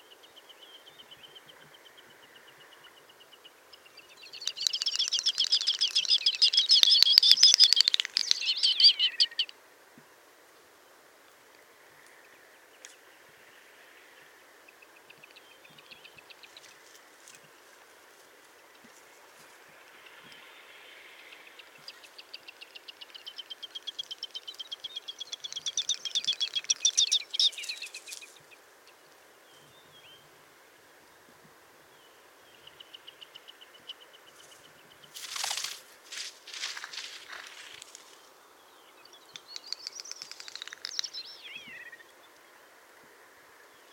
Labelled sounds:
Great Snipe (Gallinago media)
- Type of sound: song